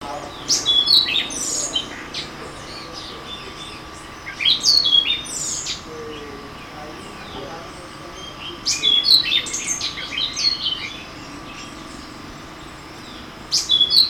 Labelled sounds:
Orange-billed Nightingale-Thrush (Catharus aurantiirostris)
- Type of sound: song
- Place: near La Minca below RNA El Dorado, Sierra de Santa Marta, Magdalena, Colombia
- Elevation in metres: 800
- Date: 2016-04-03 07:00